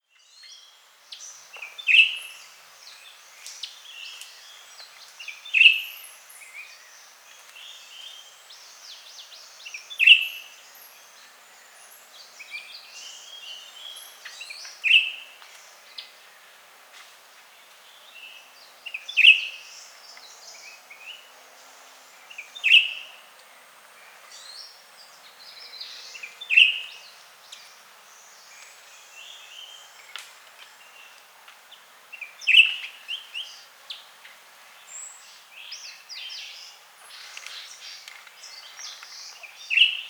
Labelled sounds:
Blue-winged Leafbird (Chloropsis moluccensis)
- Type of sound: song
- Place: Khlong Mon Substation, Khlong Saeng Wildlife Sanctuary, Suratthani Province, Thailand
- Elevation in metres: 100
- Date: 2016-03-15 08:10
- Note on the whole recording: Vocalisation after playback of Ashy Drongo call. A pair was seen during point count a few minutes earlier, but gender of vocalising individual not noted